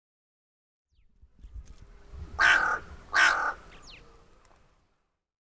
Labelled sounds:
Carrion Crow (Corvus corone)
- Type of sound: call
- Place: Germany Ostklippe, Heligoland, Schleswig-Holstein, Germany
- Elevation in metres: 20
- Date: 2012-10-19 14:00